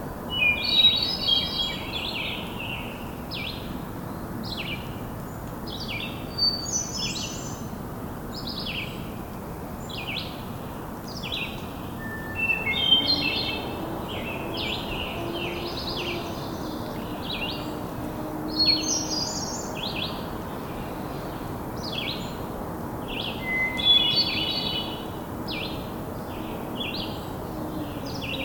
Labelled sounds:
Hermit Thrush (Catharus guttatus)
- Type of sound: song